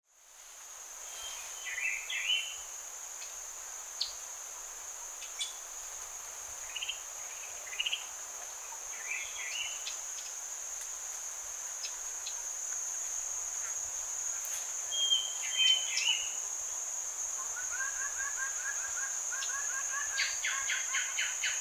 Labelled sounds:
Red-tailed Greenbul (Criniger calurus)
- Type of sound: call, song
- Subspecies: emini
- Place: Kirimia, Semuliki National Park, Bundibugyo, Western Region, Uganda
- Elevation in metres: 700
- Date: 2015-03-07 10:53